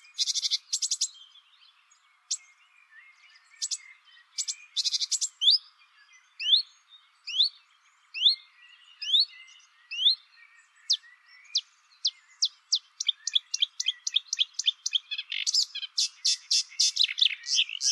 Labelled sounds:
Marsh Warbler (Acrocephalus palustris)
- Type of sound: song